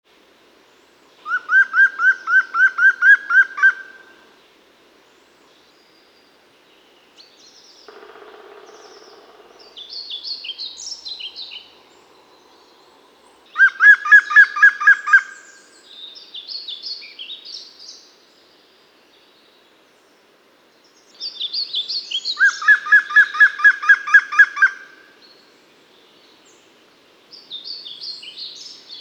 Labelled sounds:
European Green Woodpecker (Picus viridis)
- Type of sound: song
- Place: Hulta hage, Tiveden Västergötland, Sweden
- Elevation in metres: 160
- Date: 2013-05-26 08:30